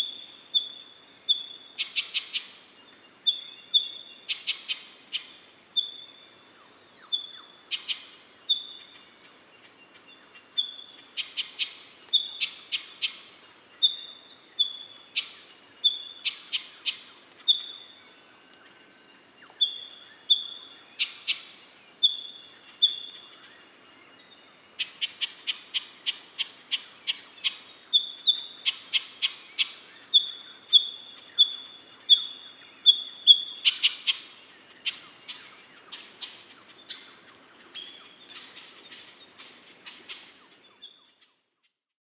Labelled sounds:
Eastern Yellow Robin (Eopsaltria australis)
- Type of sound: call